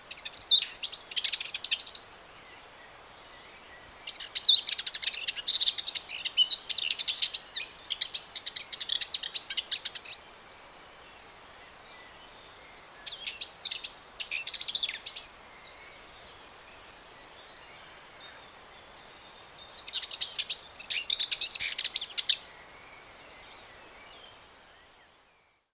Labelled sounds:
Eastern Subalpine Warbler (Curruca cantillans)
- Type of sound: song